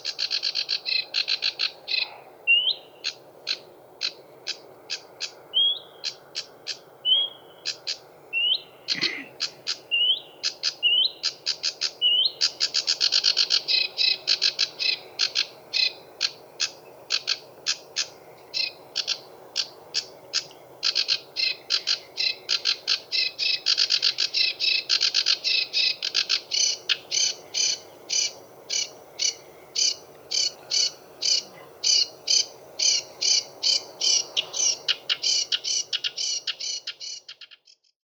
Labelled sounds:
Sedge Warbler (Acrocephalus schoenobaenus)